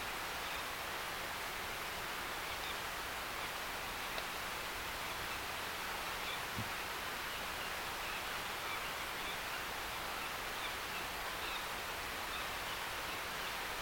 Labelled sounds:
Fuertes's Parrot (Hapalopsittaca fuertesi)
- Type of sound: flight call